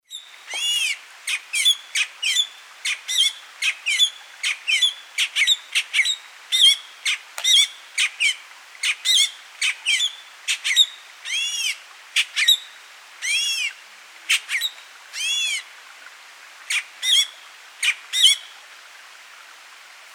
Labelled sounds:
Southern Mountain Cacique (Cacicus chrysonotus)
- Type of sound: call
- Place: Chuspipata, La Paz, Bolivia
- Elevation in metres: 3000
- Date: 2016-09-17 15:30
- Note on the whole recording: Response to playback from a single bird in upper temperate cloud forest along steep slopes near road